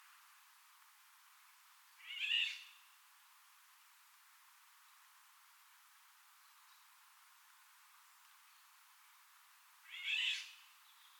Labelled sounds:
Eurasian Golden Oriole (Oriolus oriolus)
- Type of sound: call, song
- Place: Buros, Pyrénées-Atlantiques, Nouvelle-Aquitaine, France
- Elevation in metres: 200
- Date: 2020-07-03 10:00